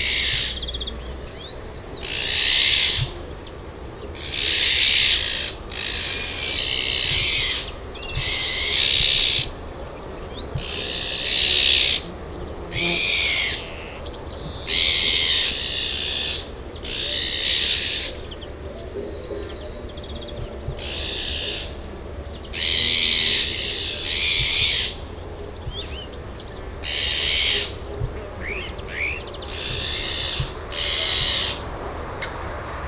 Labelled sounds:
Iberian Magpie (Cyanopica cooki)
- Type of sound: alarm call